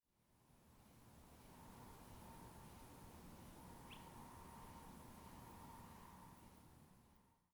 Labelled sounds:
Spotted Crake (Porzana porzana)
- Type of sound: nocturnal flight call
- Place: Gmina Narewka (near Siemianówka), Powiat hajnowski, Podlaskie, Poland
- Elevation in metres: 150
- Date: 2021-07-20 00:05